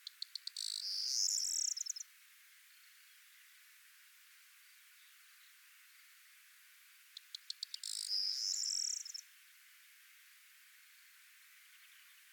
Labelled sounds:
Corn Bunting (Emberiza calandra)
- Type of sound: song